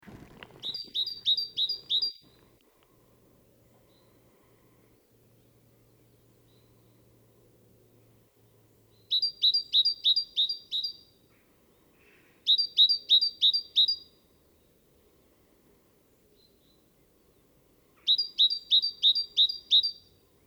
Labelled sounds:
Great Tit (Parus major)
- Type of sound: song
- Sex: male
- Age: adult
- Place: Helgøya, Ringsaker, Hedmark, Norway
- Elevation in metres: 280
- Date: 2022-03-23 14:16